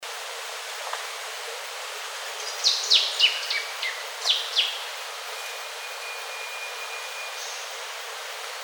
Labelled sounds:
Obscure Honeyeater (Caligavis obscura)
- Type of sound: song
- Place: Kiunga Km17 on road to Tabubil, Papua New Guinea
- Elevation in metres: 70
- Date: 2009-07-15 08:30